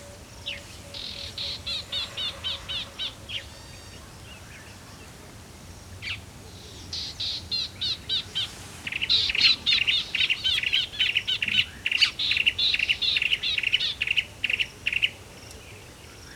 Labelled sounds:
Yellow-breasted Apalis (Apalis flavida)
- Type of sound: duet
- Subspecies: pugnax
- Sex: female, male
- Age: adult
- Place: Mara Ngenche Camp, Mara, Narok County, Kenya
- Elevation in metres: 1500
- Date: 2023-10-05 06:52
- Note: Birds calling / singing in low tree in riverine forest. Recording amplified and high pass filter applied using Audacity